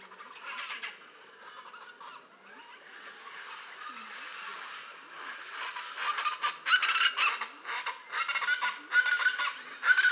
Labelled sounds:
Rufous-bellied Chachalaca (Ortalis wagleri)